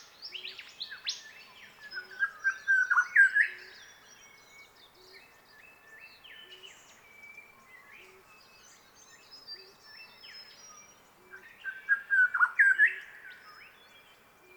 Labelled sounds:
Grey Shrikethrush (Colluricincla harmonica)
- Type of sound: call